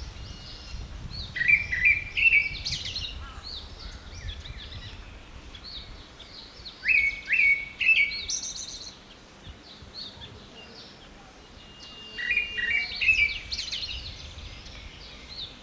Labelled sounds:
Grey-winged Blackbird (Turdus boulboul)
- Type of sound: song